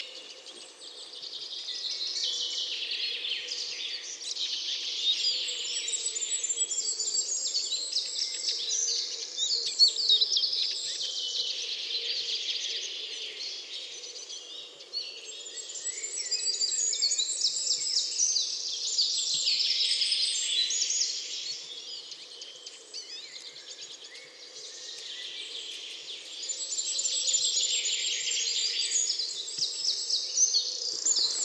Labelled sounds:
Eurasian Siskin (Spinus spinus)
- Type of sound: call, song
- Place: Gambaiseuil, Yvelines, Île-de-France, France
- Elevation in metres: 150
- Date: 2020-07-19 07:00
- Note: Imitation of redpoll perching call